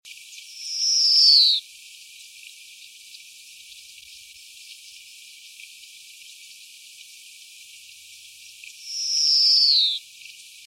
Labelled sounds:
Plumbeous Sierra Finch (Geospizopsis unicolor)
- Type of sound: song
- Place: Cerro Tunari, Cochabamba, Bolivia
- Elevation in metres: 3650
- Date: 2001-05-21 11:00